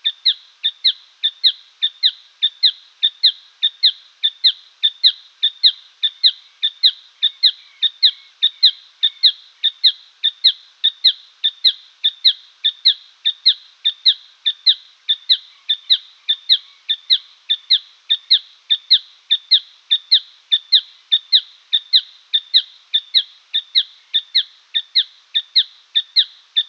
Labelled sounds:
Magellanic Tapaculo (Scytalopus magellanicus)
- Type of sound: song